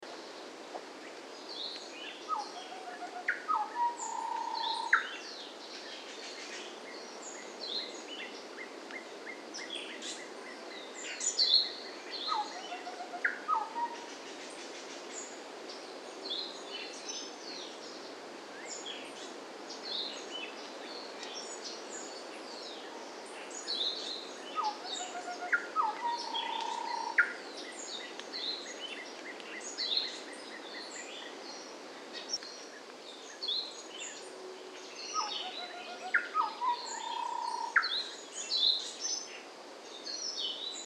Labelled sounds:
Rufous-and-white Wren (Thryophilus rufalbus)
- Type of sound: song
- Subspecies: castanonotus
- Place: Boquete, Boquete District, Chiriquí Province, Panama
- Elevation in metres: 1400
- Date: 2019-06-29 17:00
- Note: On and near ground in scrubby second-growth forest. nesting in garden nearby